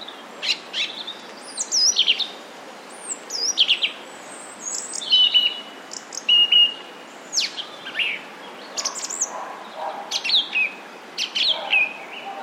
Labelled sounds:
Song Thrush (Turdus philomelos)
- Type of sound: song